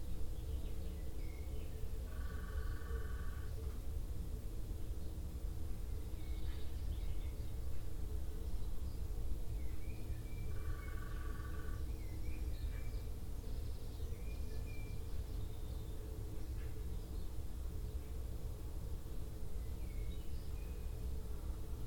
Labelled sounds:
Lesser Spotted Woodpecker (Dryobates minor)
- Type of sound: drumming